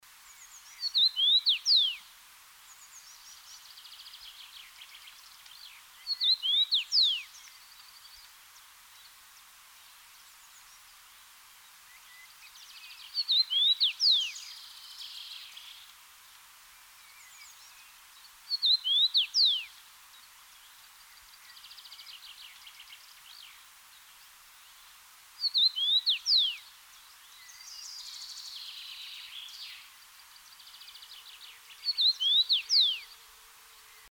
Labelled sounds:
Common Rosefinch (Carpodacus erythrinus)
- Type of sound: song
- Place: Garmisch-Partenkirchen (near Murnau), Oberbayern, Bayern, Germany
- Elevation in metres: 600
- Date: 2017-05-23 08:00